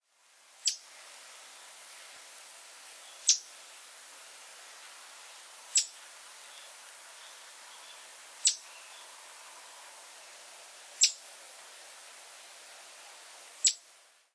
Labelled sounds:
Scaly-breasted Cupwing (Pnoepyga albiventer)
- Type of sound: call
- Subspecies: albiventer
- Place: Godaveri, central region, Nepal
- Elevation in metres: 1400
- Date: 1986-12-26 13:00